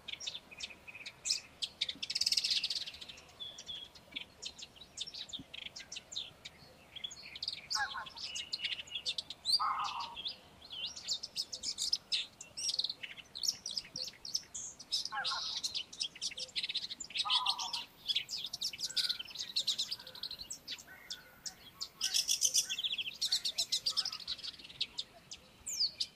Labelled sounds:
Red-backed Shrike (Lanius collurio)